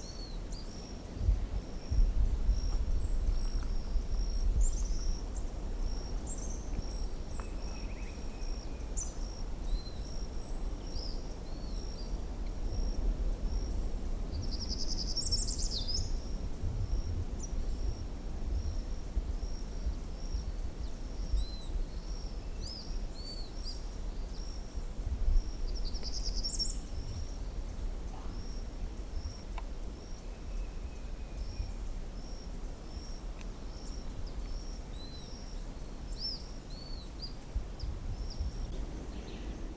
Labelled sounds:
Rufous-thighed Kite (Harpagus diodon)
- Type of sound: song